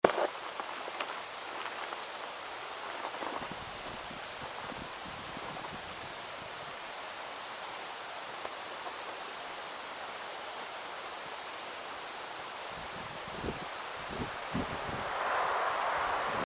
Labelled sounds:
American Bushtit (Psaltriparus minimus)
- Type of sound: call
- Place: Lincoln County, Nevada, United States
- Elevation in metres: 1900
- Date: 2018-04-28 16:00
- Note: about 20ft away foraging in stand of Pinyon-Juniper woodland